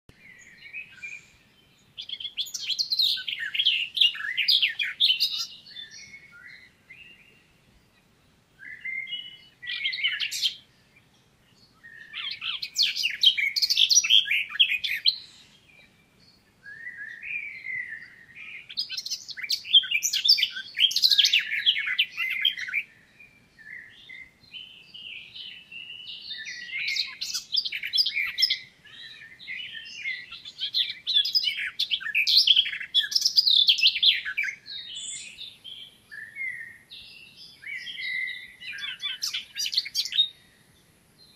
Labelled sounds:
Garden Warbler (Sylvia borin)
- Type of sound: song
- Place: Oder-Spree (near Storkow (Mark)), Brandenburg, Germany
- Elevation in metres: 40
- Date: 2018-07-16 04:46